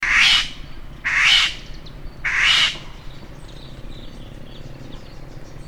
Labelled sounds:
Grey-striped Spurfowl (Pternistis griseostriatus)
- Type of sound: song
- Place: Kumbira - Conda area (ANGOLA BIRDING ROUTE), Angola
- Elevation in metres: 900
- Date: 2021-08-28 08:12